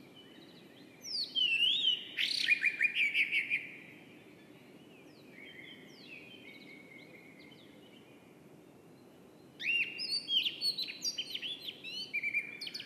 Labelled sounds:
Chinese Blackbird (Turdus mandarinus)